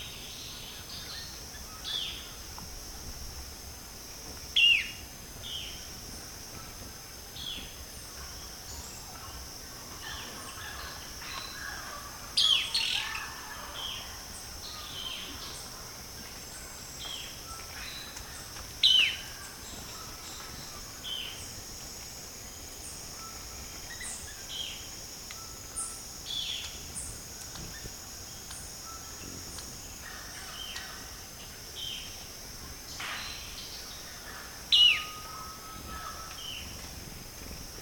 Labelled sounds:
Golden-headed Manakin (Ceratopipra erythrocephala)